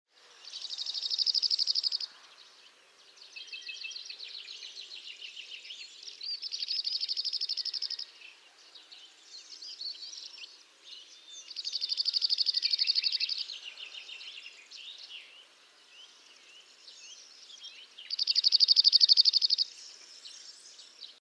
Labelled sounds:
Cirl Bunting (Emberiza cirlus)
- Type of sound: song
- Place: Arcos, Estremoz, Évora, Portugal
- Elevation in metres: 420
- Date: 2018-05-05 07:45